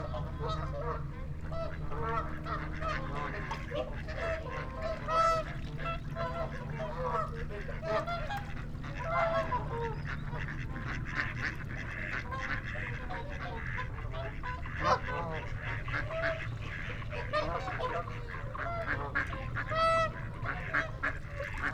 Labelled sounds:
Whooper Swan (Cygnus cygnus)